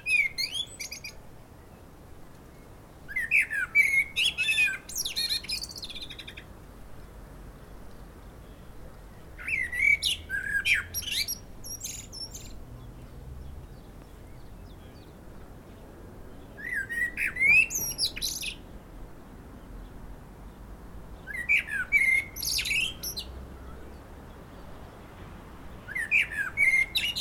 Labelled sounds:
Common Blackbird (Turdus merula)
- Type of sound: song